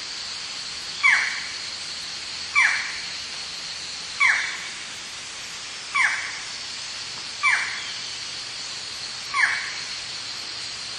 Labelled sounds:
Barred Forest Falcon (Micrastur ruficollis)
- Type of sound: call